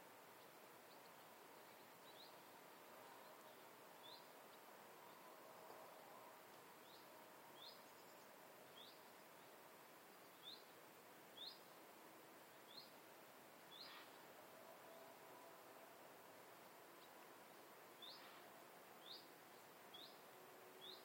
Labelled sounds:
Common Chiffchaff (Phylloscopus collybita)
- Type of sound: call